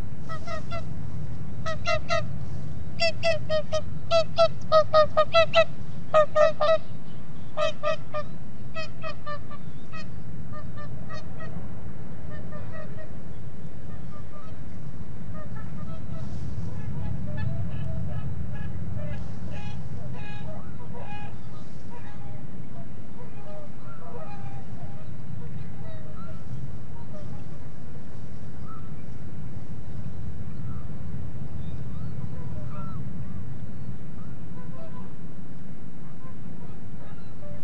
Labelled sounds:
Whooper Swan (Cygnus cygnus)
- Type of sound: flight call